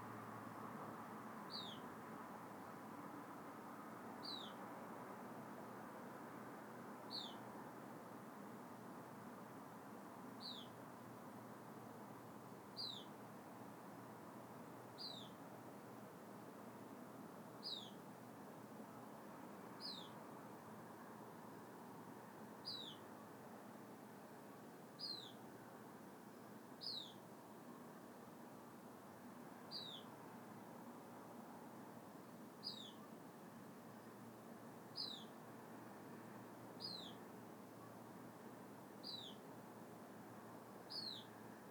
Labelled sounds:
Black Phoebe (Sayornis nigricans)
- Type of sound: call